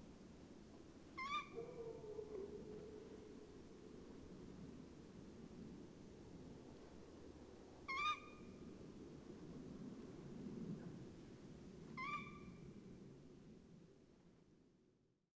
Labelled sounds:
Tawny Owl (Strix aluco)
- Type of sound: call